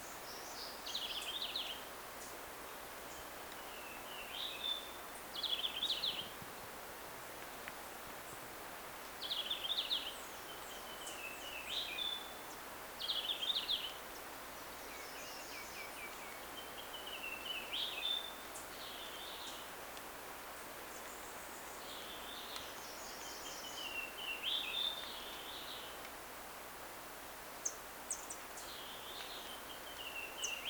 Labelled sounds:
Russet-crowned Warbler (Myiothlypis coronata)
- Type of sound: song
- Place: Parque Regional Barbas-Bremen, Filandia, Quindio. Sector Barbas, Colombia
- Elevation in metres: 1900
- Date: 2007-12-16 09:30